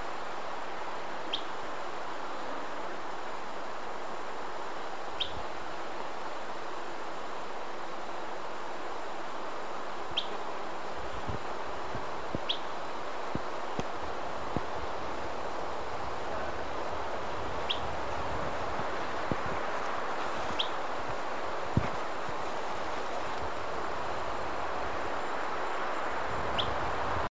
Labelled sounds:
Pine Flycatcher (Empidonax affinis)